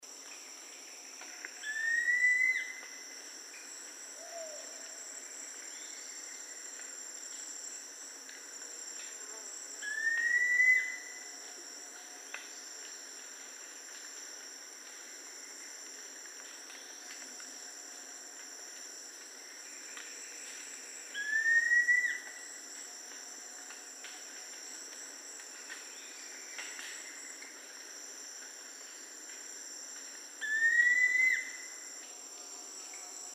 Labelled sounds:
Rufous-tailed Flatbill (Ramphotrigon ruficauda)
- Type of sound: song
- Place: Montsinéry-Tonnegrande, Cayenne, French Guiana
- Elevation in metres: 10
- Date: 2012-06-30 7:22